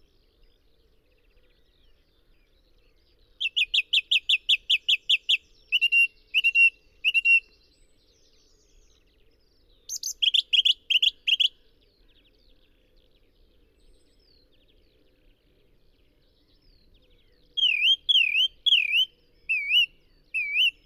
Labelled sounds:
Song Thrush (Turdus philomelos)
- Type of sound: song